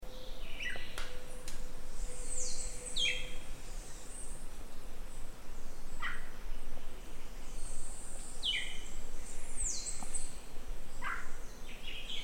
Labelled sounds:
Pearly-eyed Thrasher (Margarops fuscatus)
- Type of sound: song
- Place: Rio Abajo State Forest, Puerto Rico
- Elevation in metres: 340
- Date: 2014-03-04 09:45
- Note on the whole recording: Extended cut of primary song. Signal quality increases throughout cut (starts at B ends at A). Habitat is humid montane forest 25-30m high